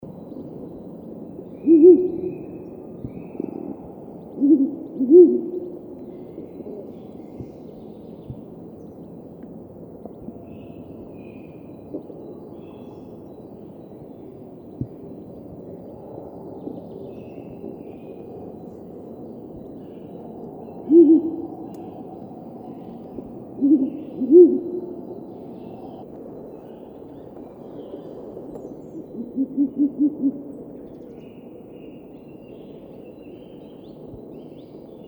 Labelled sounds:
Ural Owl (Strix uralensis)
- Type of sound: call, song
- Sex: male
- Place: Velem, Kőszegi, Vas County, Hungary
- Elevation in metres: 380
- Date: 2018-03-11 07:30